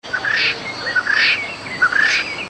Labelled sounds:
Double-spurred Spurfowl (Pternistis bicalcaratus)
- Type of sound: call
- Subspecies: adamauae
- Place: Hotel Mondial, Bamenda, Cameroon
- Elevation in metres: 1300
- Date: 2012-04-04
- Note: calling uphill from the hotel in mixed farmbush